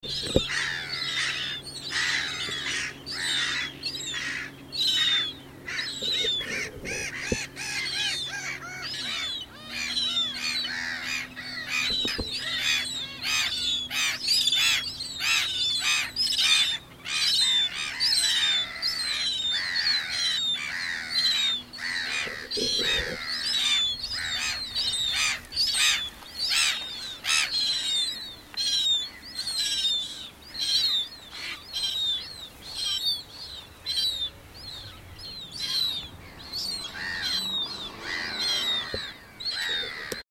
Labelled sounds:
Black-headed Gull (Chroicocephalus ridibundus)
- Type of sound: begging call, flight call
- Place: Haparanda Municipality, Norrbottens län, Sweden
- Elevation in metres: 0
- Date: 2018-07-19 14:30